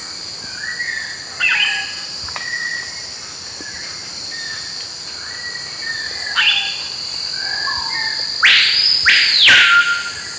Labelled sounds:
Orange-cheeked Parrot (Pyrilia barrabandi)
- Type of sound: call